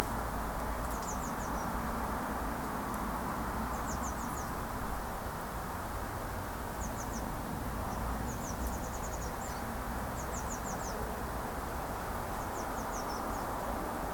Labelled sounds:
Eurasian Blue Tit (Cyanistes caeruleus)
- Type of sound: call
- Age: adult
- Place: Great Britain (near Highbridge), Somerset, England, United Kingdom
- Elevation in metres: 10
- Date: 2022-10-08 07:26